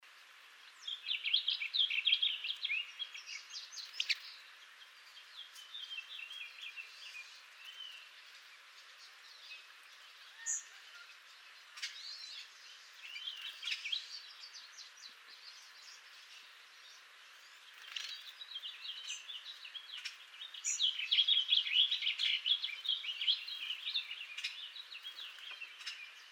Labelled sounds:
Blue Grosbeak (Passerina caerulea)
- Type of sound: song
- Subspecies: interfusa
- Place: Portal, Arizona, United States
- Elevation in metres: 1400
- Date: 2015-05-13 07:13
- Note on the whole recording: the first I have heard singing this spring here